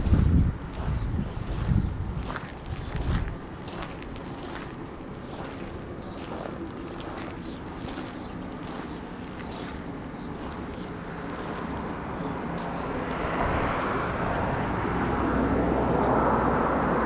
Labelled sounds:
Great Tit (Parus major)
- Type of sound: call